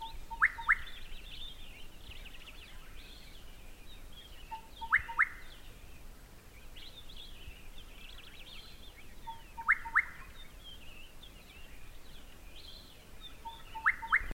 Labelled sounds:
Gorgeous Bushshrike (Telophorus viridis)
- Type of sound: call
- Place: Emangusi, North Uthungulu, KwaZulu-Natal, South Africa
- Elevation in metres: 100
- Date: 2016-01-15 07:00